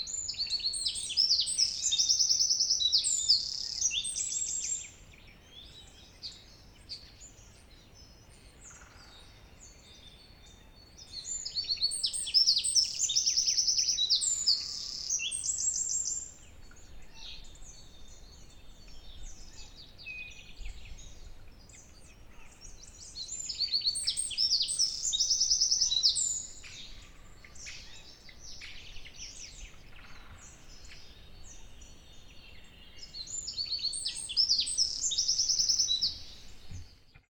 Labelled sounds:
Eurasian Wren (Troglodytes troglodytes)
- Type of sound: song